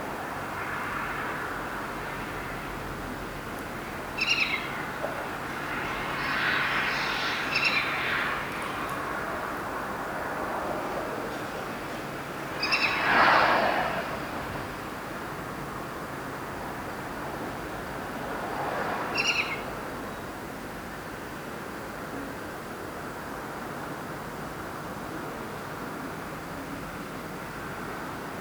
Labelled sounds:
Little Owl (Athene noctua)
- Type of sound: call